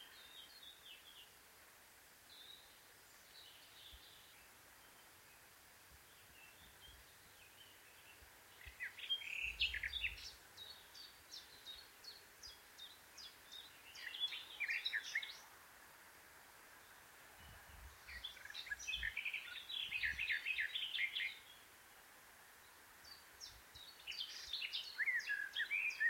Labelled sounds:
Garden Warbler (Sylvia borin)
- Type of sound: song